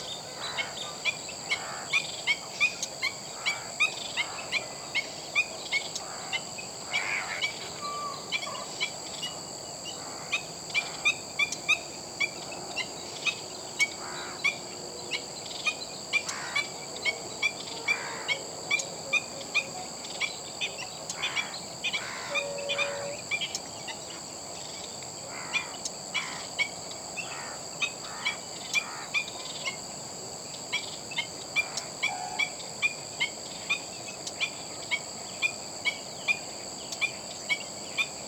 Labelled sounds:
Black-winged Stilt (Himantopus himantopus)
- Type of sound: alarm call
- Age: adult
- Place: Hanchinal, Bijapur, Karnataka, India
- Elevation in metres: 550
- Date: 2019-12-31 07:30